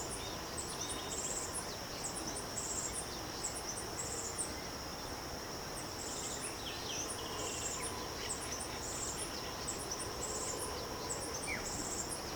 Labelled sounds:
Steely-vented Hummingbird (Saucerottia saucerottei)
- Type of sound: canto?